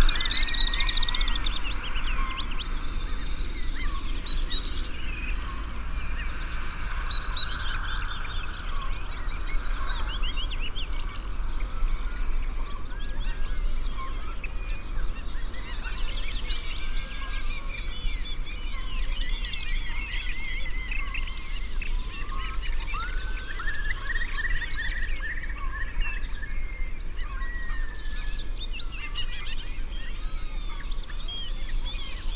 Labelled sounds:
Common Sandpiper (Actitis hypoleucos)